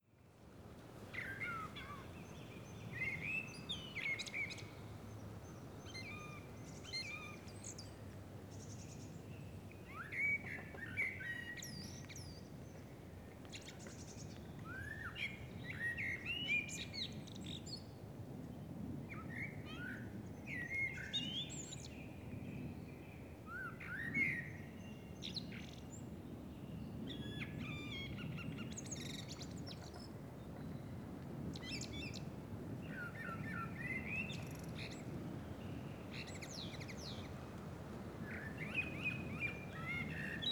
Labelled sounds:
Common Blackbird (Turdus merula)
- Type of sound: song
- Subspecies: merula
- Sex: male
- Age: adult
- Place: Naturpark Stromberg-Heuchelberg, Baden-Württemberg, Germany
- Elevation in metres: 300
- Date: 2023-04-02 16:33
- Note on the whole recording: "Forest Blackbird". Perched on tall tree. Transition zone (mixed forest, fir forest, clearing). Windy